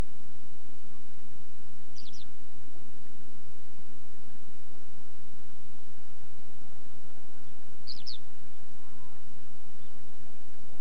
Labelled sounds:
Eurasian Skylark (Alauda arvensis)
- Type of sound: nocturnal flight call
- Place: Carne, Wexford, County Wexford, Ireland
- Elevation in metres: 0
- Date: 2022-07-27 02:00